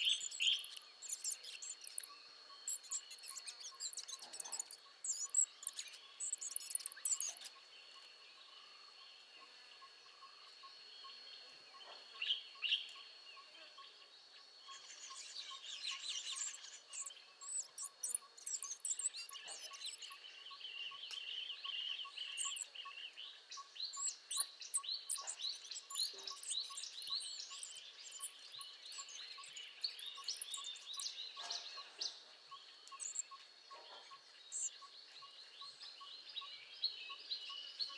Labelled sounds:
Mediterranean Flycatcher (Muscicapa tyrrhenica)